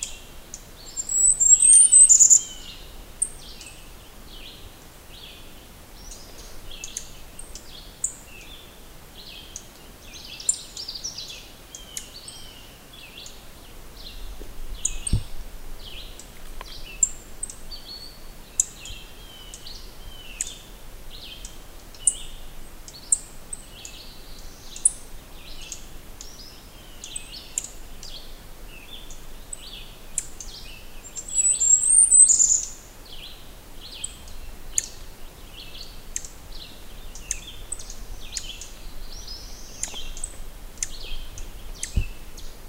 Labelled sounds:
Blackburnian Warbler (Setophaga fusca)
- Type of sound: song